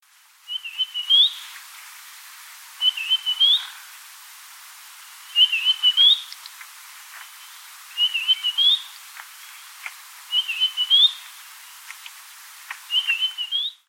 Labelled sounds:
White-browed Scrub Robin (Cercotrichas leucophrys)
- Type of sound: call
- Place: Port Alfred, Western District, Eastern Cape, South Africa
- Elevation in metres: 0
- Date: 2017-05-06 09:53
- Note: Slight variation on the typical "two for tea" advertising call